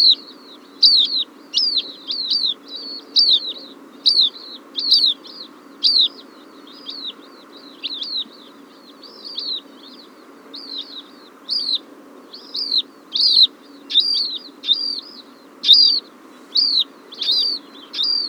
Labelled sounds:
Mediterranean Short-toed Lark (Alaudala rufescens)
- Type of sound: song